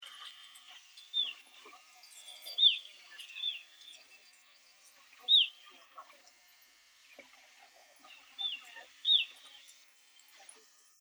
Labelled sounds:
Pied Bush Chat (Saxicola caprata)
- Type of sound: call
- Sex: male
- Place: Sinhagad Valley, Pune, Maharashtra, India
- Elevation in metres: 1200
- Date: 2017-11-25 09:30